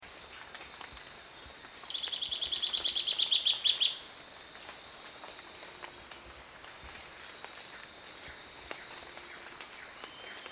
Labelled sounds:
Chestnut-belted Gnateater (Conopophaga aurita)
- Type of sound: call, song
- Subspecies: pallida
- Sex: male
- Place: Parauapebas, State of Pará, Brazil
- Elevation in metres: 200
- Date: 2019-09-24 06:30